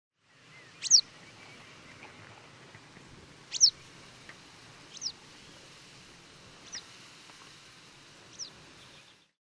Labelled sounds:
Western Yellow Wagtail (Motacilla flava)
- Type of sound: call
- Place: Scherpenisse, Tholen, Zeeland, Netherlands
- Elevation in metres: 0
- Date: 2019-05-23 10:30
- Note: Call of a single bird in flight